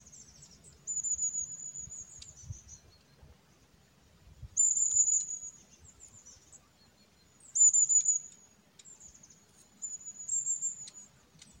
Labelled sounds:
Long-tailed Tit (Aegithalos caudatus)
- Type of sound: call
- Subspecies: europaeus
- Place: Jaruge, Općina Sikirevci, Brodsko-posavska županija, Croatia
- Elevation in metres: 80
- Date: 2020-09-13 10:30
- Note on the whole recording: Flock of seven birds on a riparian habitat